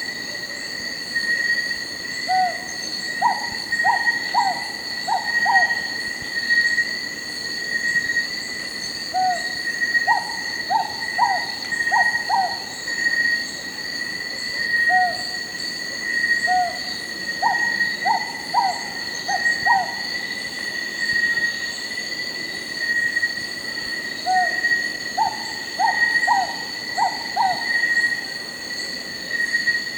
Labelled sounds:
Luzon Hawk-Owl (Ninox philippensis)
- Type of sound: song